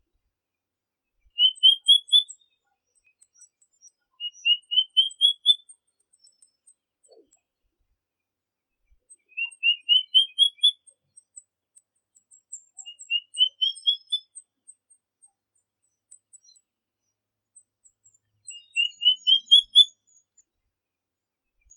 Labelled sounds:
Square-tailed Drongo-Cuckoo (Surniculus lugubris)
- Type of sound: call, song
- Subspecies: barussarum
- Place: East Pendam, East Sikkim, Sikkim, India
- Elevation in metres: 1800
- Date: 2019-04-25 11:31